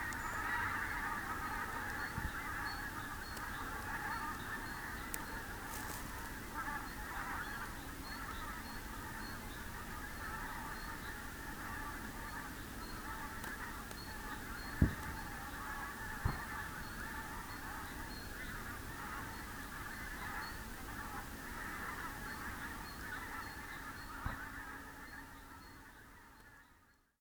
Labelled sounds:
Pink-footed Goose (Anser brachyrhynchus)